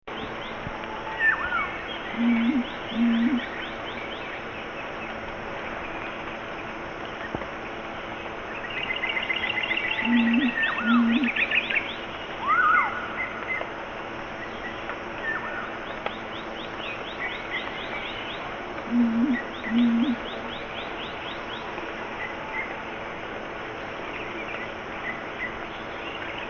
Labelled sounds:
Pink-bellied Imperial Pigeon (Ducula poliocephala)
- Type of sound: song
- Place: Mindanao: Bislig; PICOP, Philippines
- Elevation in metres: 100
- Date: 2010-04-18
- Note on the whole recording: Possibly same bird as XC268929, XC268931